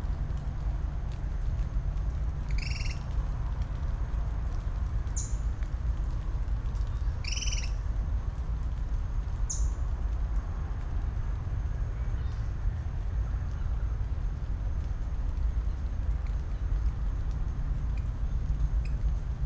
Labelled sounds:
Pale-eyed Pygmy Tyrant (Atalotriccus pilaris)
- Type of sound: song